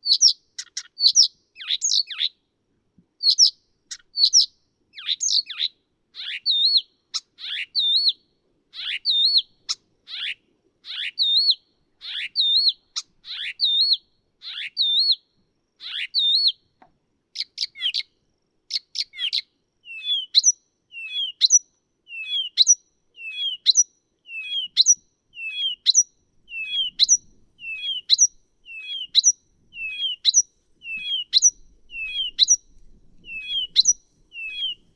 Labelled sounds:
Blyth's Reed Warbler (Acrocephalus dumetorum)
- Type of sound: song